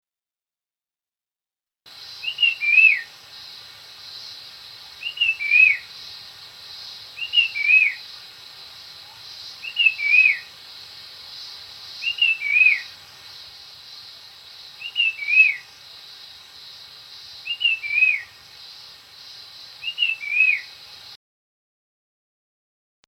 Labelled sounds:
Brown-capped Babbler (Pellorneum fuscocapillus)
- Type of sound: song
- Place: Kitulgala, Sri Lanka